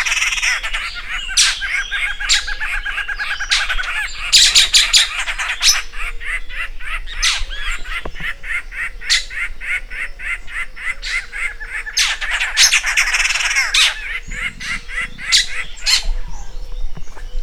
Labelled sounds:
Black-headed Saltator (Saltator atriceps)
- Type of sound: call